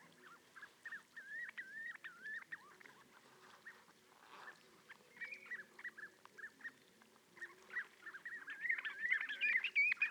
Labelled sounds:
Common Ringed Plover (Charadrius hiaticula)